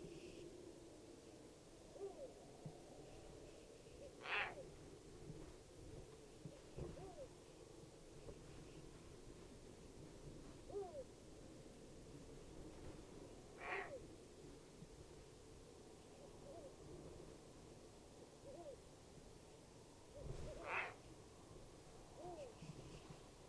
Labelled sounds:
Pharaoh Eagle-Owl (Bubo ascalaphus)